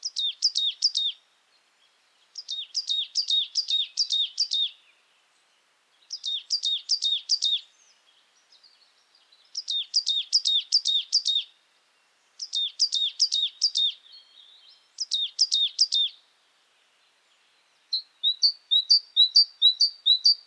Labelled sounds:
Great Tit (Parus major)
- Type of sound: song